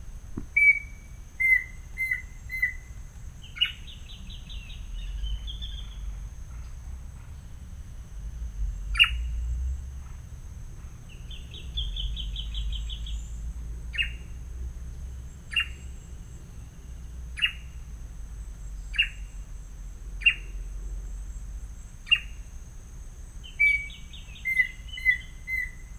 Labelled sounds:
Black-faced Antthrush (Formicarius analis)
- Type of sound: call, song
- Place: Old Gamboa Road, Panama Province, Panama
- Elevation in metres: 90
- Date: 2017-11-08 08:25